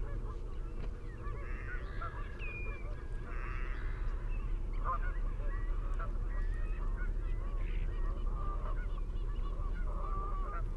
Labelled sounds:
Canada Goose (Branta canadensis)
- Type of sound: call